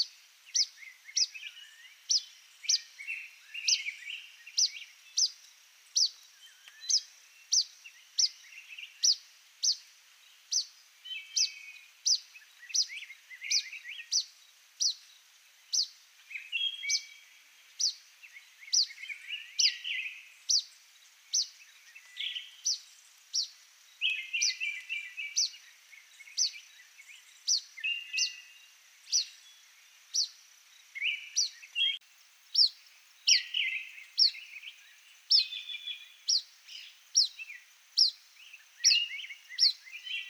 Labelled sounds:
Yellow-bellied Flycatcher (Empidonax flaviventris)
- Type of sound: call